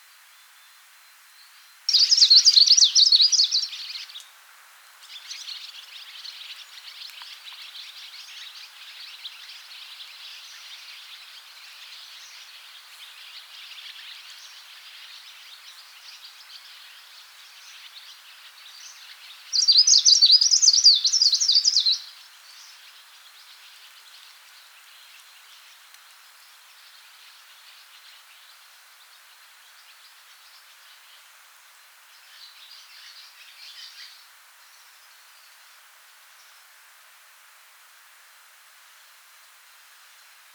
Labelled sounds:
Two-barred Warbler (Phylloscopus plumbeitarsus)
- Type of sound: song
- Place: Rechka Mishiha village at Baikal Ringing Station, Tankhoy, Irkutsk, Russian Federation
- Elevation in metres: 461
- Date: 2018-05-27 13:29